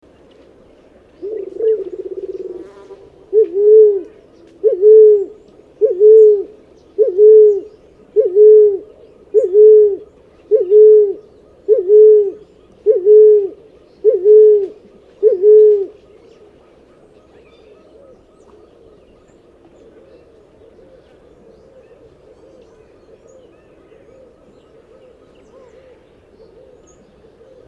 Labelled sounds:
Mourning Collared Dove (Streptopelia decipiens)
- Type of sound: song
- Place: Simbo Resort, Lake Langano, Ethiopia
- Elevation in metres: 1600
- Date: 2014-12-28 07:30
- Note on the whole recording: natural vocalizations; songs from a single bird perched about halfway up a tall tree in open, disturbed but fairly tall forest